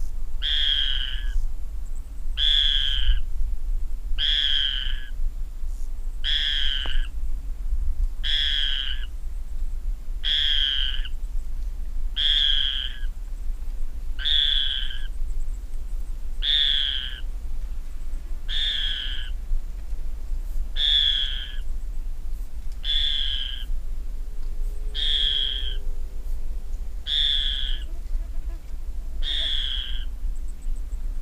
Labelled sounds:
Ocellated Crake (Micropygia schomburgkii)
- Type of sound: song